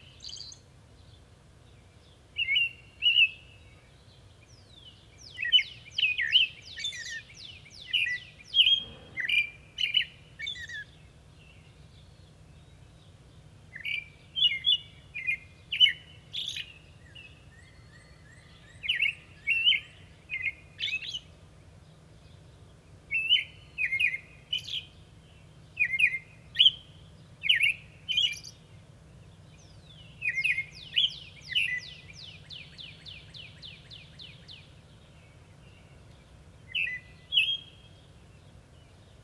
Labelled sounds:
American Robin (Turdus migratorius)
- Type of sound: dawn song